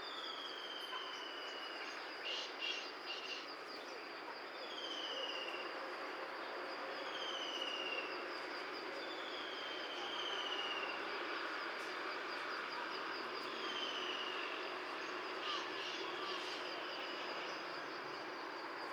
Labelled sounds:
Sind Woodpecker (Dendrocopos assimilis)
- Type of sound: drumming